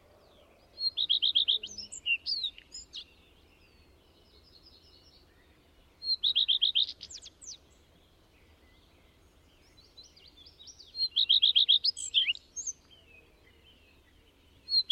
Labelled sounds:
Common Redstart (Phoenicurus phoenicurus)
- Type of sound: song